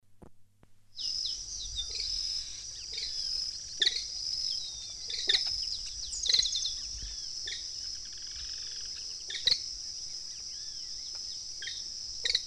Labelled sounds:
Blackish Rail (Pardirallus nigricans)
- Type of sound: call
- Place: Reserva Ecológica de Guapiaçu, RJ, Brazil
- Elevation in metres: 30
- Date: 2006-10-16 07:30